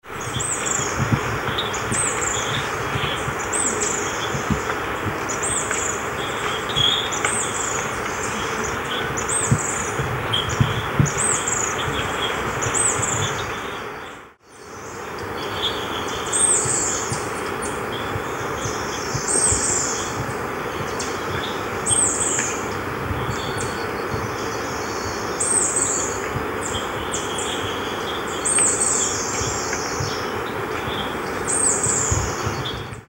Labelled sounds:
Ashy-headed Tyrannulet (Phyllomyias cinereiceps)
- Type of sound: song
- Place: Pichincha: Tandayapa ridge 3 km SSW Tandayapa, Ecuador
- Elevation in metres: 2200
- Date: 1997-05-28